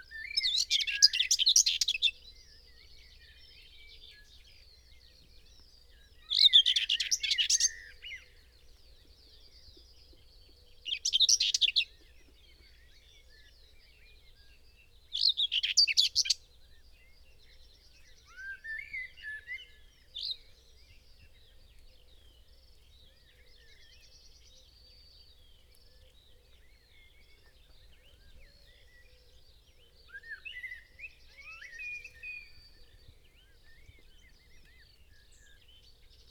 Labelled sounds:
Common Whitethroat (Curruca communis)
- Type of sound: song